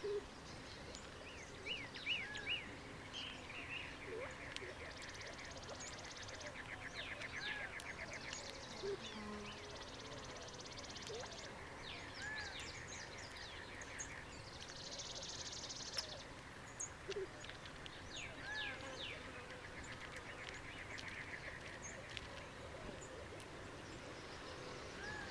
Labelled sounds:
Gambel's Quail (Callipepla gambelii)
- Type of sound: soft calls